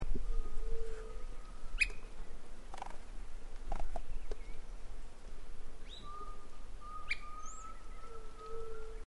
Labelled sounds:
Brown-crested Flycatcher (Myiarchus tyrannulus)
- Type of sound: call
- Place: Pantanal Wildlife Center, MT, Brazil
- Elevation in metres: 110
- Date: 2011-09-02 16:30
- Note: Two isolated 'kwik' calls. Habitat is tropical deciduous woodland